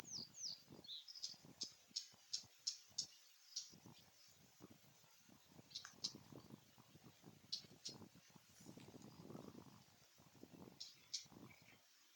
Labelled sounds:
Red-backed Shrike (Lanius collurio)
- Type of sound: alarm call, call
- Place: Gmina Rydzyna, leszczyński, wielkopolskie, Poland
- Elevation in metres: 80
- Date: 2019-06-30 18:30